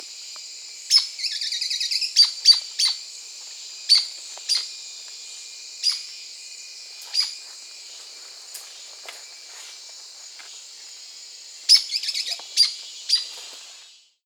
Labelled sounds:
Black-tailed Leaftosser (Sclerurus caudacutus)
- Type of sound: call
- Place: Reserva Natural Palmarí, Rio Javarí, AM, Brazil
- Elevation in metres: 80
- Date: 2020-09-23 08:30
- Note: Same as XC591387